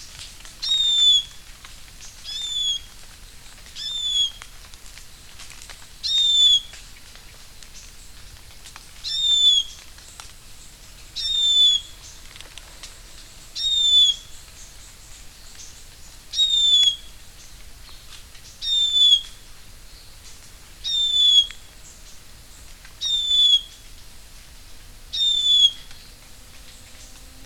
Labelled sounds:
Unicolored Antwren (Myrmotherula unicolor)
- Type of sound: song